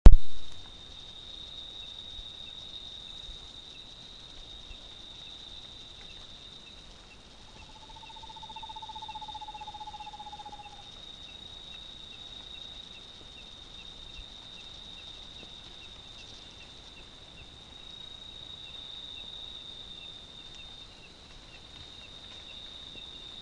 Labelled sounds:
Foothill Screech Owl (Megascops roraimae)
- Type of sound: song
- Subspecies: pallidus
- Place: Tierra Amarilla, Sierra de Aroa, Bruzual, Yaracuy, Venezuela
- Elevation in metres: 1475
- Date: 2017-12-21 19:16
- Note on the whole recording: El individuo cantó media hora antes de la grabación, luego dejó de hacerlo, fue estimulado vocalmente, y pudo ser grabado y avistado, noche nublada y sin luna